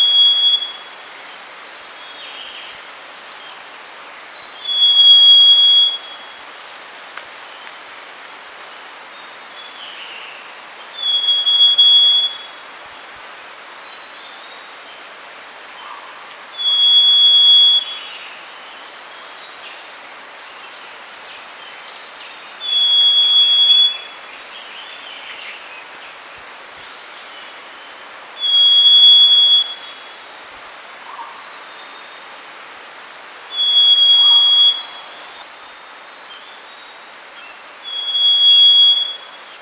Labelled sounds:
Green Cochoa (Cochoa viridis)
- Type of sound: song